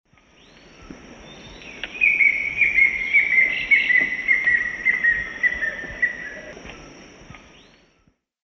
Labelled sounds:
Strong-billed Woodcreeper (Xiphocolaptes promeropirhynchus)
- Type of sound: song
- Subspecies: orenocensis
- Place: Sucumbíos: Imuyacocha (Lagartococha), Ecuador
- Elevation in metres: 190
- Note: Moore et al. 2013: Bird Sounds of Ecuador DVD After playback?